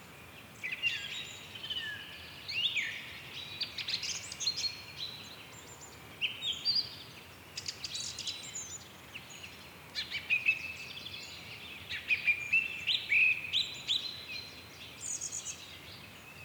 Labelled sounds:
Song Thrush (Turdus philomelos)
- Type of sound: song